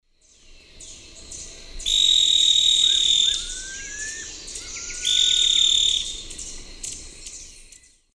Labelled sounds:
Scale-crested Pygmy Tyrant (Lophotriccus pileatus)
- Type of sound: call
- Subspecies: pileatus
- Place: Napo: Pacto Sumaco road, Ecuador
- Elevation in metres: 1300